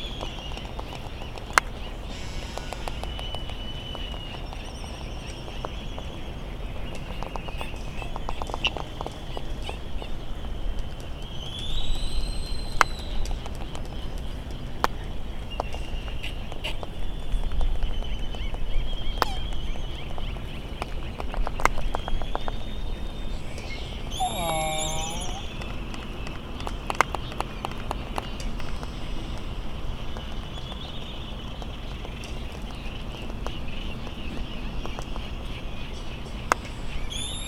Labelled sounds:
Laysan Albatross (Phoebastria immutabilis)